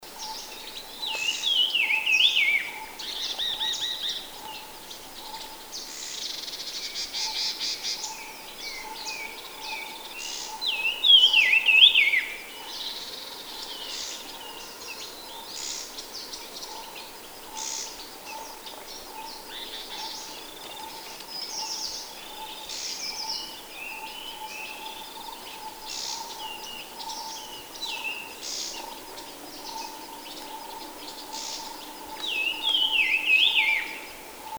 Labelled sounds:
Brown-cheeked Fulvetta (Alcippe poioicephala)
- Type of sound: song
- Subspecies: brucei
- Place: Melghat Tiger Reserve, Maharashtra, India
- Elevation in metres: 650
- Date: 2015-01-24 08:24